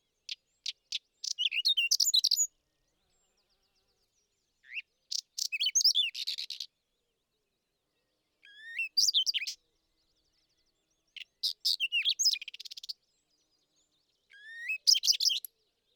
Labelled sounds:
Whinchat (Saxicola rubetra)